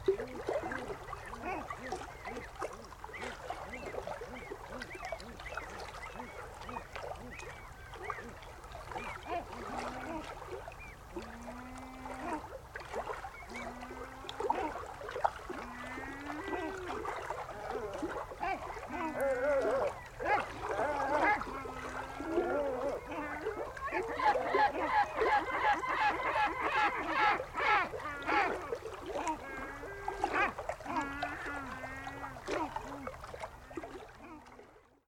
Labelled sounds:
Great Black-backed Gull (Larus marinus)
- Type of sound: song